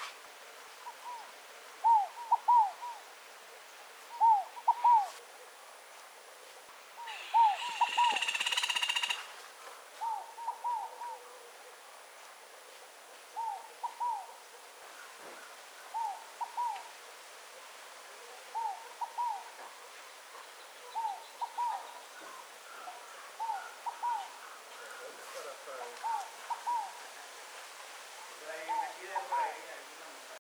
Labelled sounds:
Scaled Dove (Columbina squammata)
- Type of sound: song